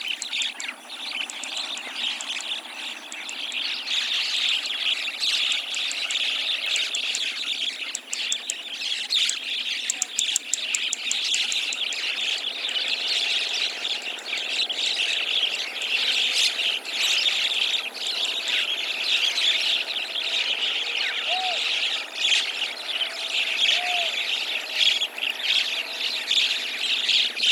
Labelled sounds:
Great Myna (Acridotheres grandis)
- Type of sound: call